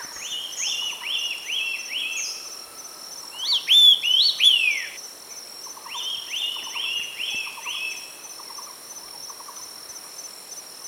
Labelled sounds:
Vietnamese Cutia (Cutia legalleni)
- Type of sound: song
- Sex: male
- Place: Phường 4 (near Thành phố Đà Lạt), Thành phố Đà Lạt, Lâm Đồng, Vietnam
- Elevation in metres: 1400
- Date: 2018-03-27 16:30
- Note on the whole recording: One male together with female, replying to second bird in distance. In broadleaf tree on mixed pine-broadleaf forest ridge